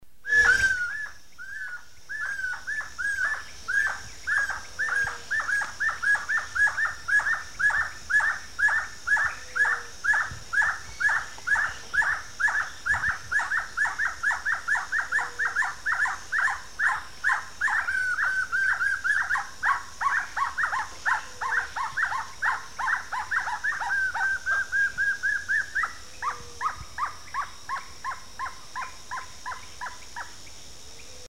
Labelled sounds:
Two-banded Puffbird (Hypnelus bicinctus)
- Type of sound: Song
- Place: Finca La Pradera, Parroquia Remolinos, Municipio Puerto Lopez, Meta, Colombia
- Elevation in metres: 400
- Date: 2000-04-19